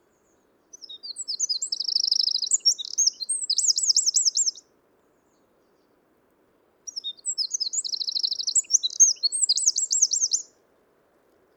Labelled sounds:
Eurasian Wren (Troglodytes troglodytes)
- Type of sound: song